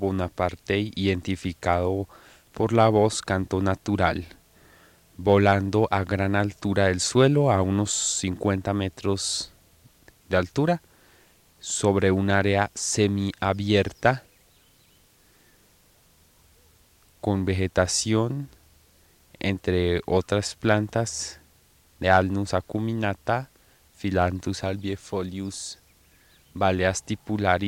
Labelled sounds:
Golden-bellied Starfrontlet (Coeligena bonapartei)